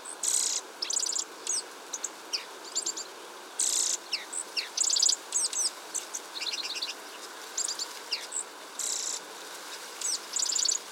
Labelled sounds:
Dark-eyed Junco (Junco hyemalis)
- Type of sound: song